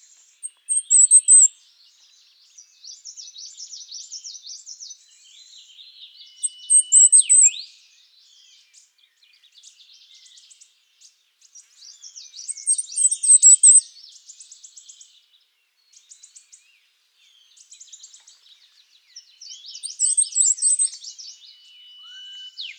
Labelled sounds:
Chestnut-crowned Warbler (Phylloscopus castaniceps)
- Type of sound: song